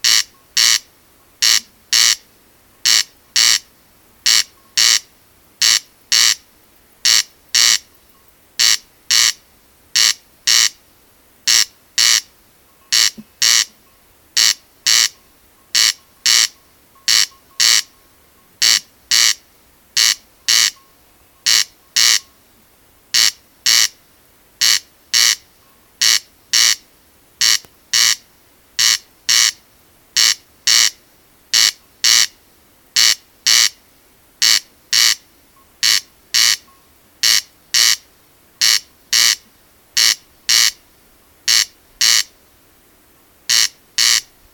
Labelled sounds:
Corn Crake (Crex crex)
- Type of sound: song